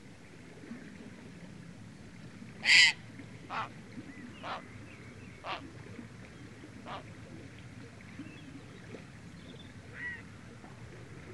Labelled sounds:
Grey Heron (Ardea cinerea)
- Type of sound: nocturnal flight call
- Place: Ballyvoge, Cork, County Cork, Ireland
- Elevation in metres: 50
- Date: 2022-04-01 02:00